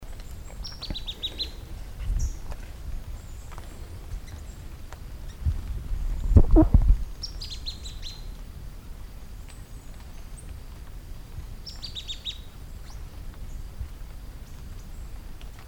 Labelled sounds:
Lesser Woodcreeper (Xiphorhynchus fuscus)
- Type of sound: song
- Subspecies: fuscus
- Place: Parque Nacional Itatiaia (Hotel Simon), Rio de Janeiro, Brazil
- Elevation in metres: 1080
- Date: 2004-02-24